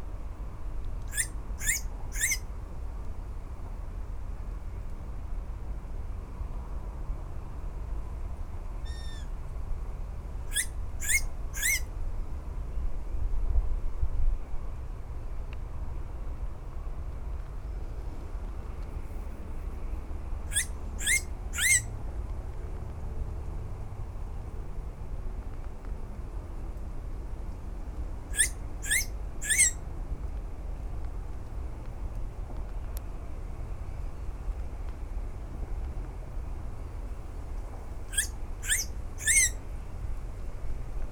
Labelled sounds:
Long-eared Owl (Asio otus)